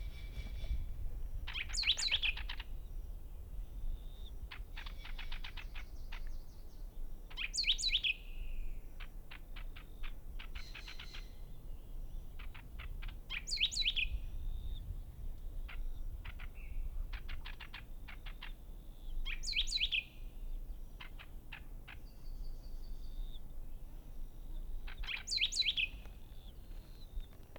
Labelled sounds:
Rusty Sparrow (Aimophila rufescens)
- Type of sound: call, song
- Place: Cayo; Mountain Pine Ridge Forest Reserve, Cooma Cairn Road, Belize
- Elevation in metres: 535
- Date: 2016-05-11 07:00